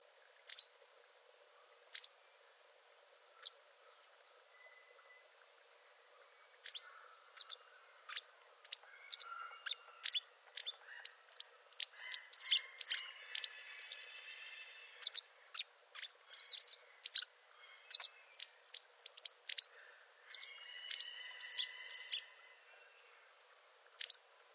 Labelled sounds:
White Wagtail (Motacilla alba)
- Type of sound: call, song
- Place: Kvaløya, Tromsø, Norway
- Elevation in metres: 20
- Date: 2017-05-09 05:00
- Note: H5 Telinga stereo, same bird as XC368553